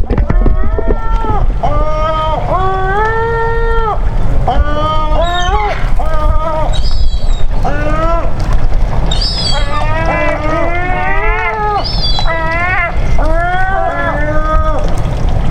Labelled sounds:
Yellow-legged Gull (Larus michahellis)
- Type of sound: call, song
- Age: adult, juvenile
- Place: L'Ametlla de Mar, Tarragona, Catalunya, Spain
- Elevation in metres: 0
- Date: 2023-10-11 18:00